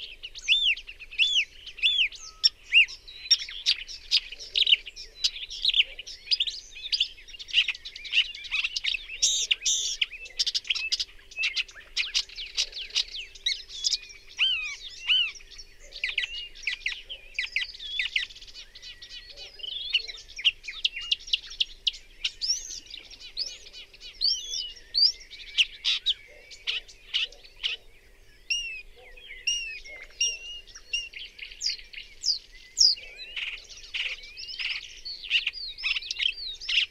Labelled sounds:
Marsh Warbler (Acrocephalus palustris)
- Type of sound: song